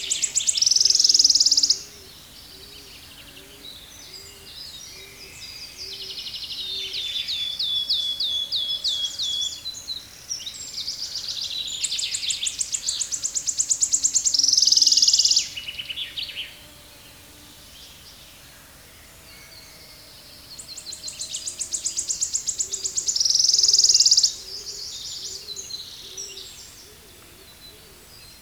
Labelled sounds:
Wood Warbler (Phylloscopus sibilatrix)
- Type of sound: song